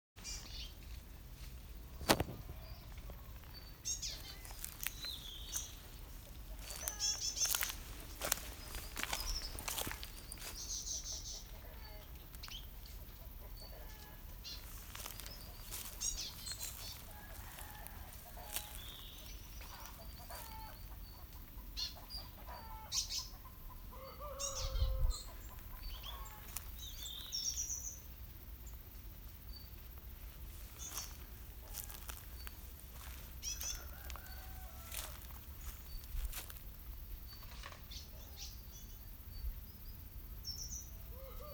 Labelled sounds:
Grey-cheeked Fulvetta (Alcippe morrisonia)
- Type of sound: call
- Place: Shoufeng Township, Hualien County, Taiwan
- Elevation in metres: 200
- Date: 2018-12-19 11:00
- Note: This was recorded at Maple Trail, at the foothills of the mountains behind Hualien. There was a large mixed species flock, which were all congregating in one area of the trail. There were also large troops of Taiwanese Macaques along the trail. The weather was good, and no wind. The vegetation with thick forest